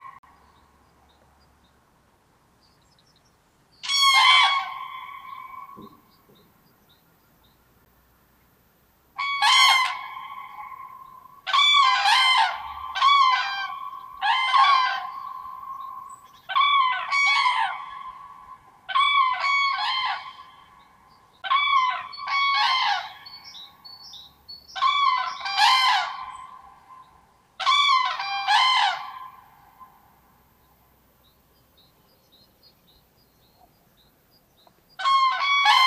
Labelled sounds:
Common Crane (Grus grus)
- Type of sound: call
- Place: Oder-Spree (near Storkow (Mark)), Brandenburg, Germany
- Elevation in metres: 40
- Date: 2015-02-22 07:50